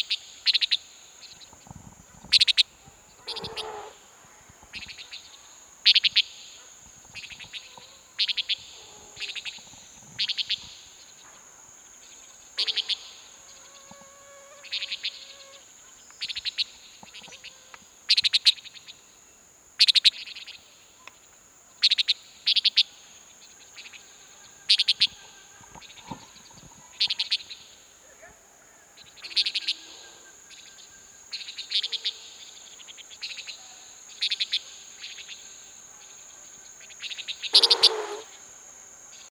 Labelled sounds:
Antillean Nighthawk (Chordeiles gundlachii)